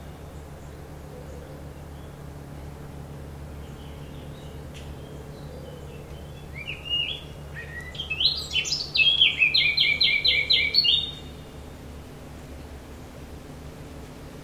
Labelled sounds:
Eurasian Blackcap (Sylvia atricapilla)
- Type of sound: song